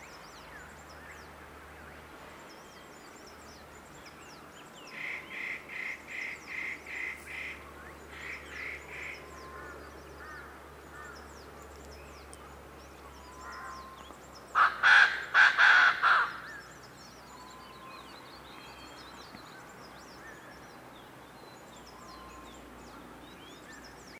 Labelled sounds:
Koklass Pheasant (Pucrasia macrolopha)
- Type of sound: call